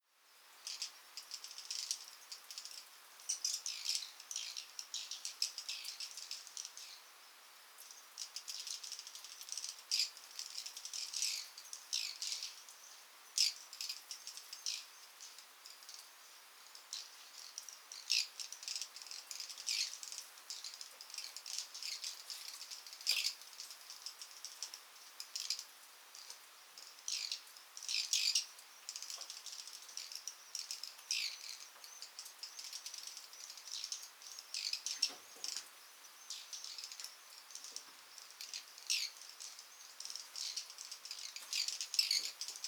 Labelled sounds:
Mascarene Swiftlet (Aerodramus francicus)
- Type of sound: begging call, call, echolocation calls?
- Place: Bébour, Saint-Benoît, France
- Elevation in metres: 1300
- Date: 2017-10-09 09:50